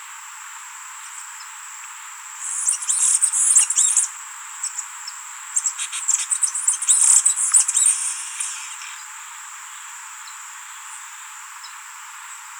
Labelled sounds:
Slaty Finch (Haplospiza rustica)
- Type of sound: song